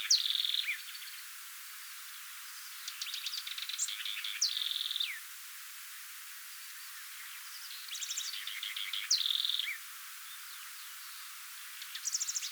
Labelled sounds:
House Wren (Troglodytes aedon)
- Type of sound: song